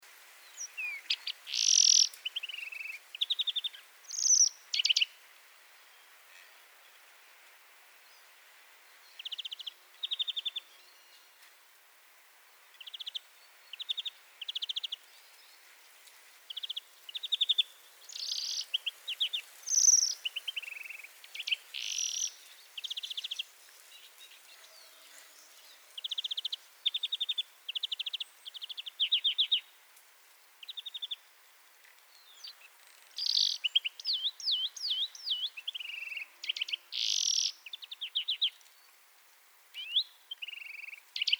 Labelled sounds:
European Greenfinch (Chloris chloris)
- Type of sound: song
- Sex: male
- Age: adult
- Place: Stange, Innlandet, Norway
- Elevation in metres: 150
- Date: 2022-02-13 13:53
- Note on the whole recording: High pas filtered on a windy day